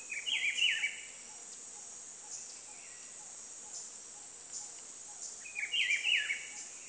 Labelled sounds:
Rufous-browed Peppershrike (Cyclarhis gujanensis)
- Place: Iñapari, Tahuamanu, Madre de Dios, Peru
- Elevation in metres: 380
- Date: 2019-06-21 04:30
- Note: Looking at the call at the beginning and end of the clip